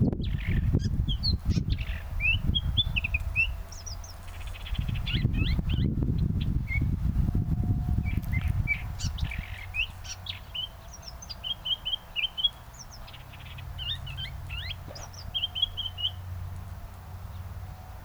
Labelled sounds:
Chestnut-vented Warbler (Curruca subcoerulea)
- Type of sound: song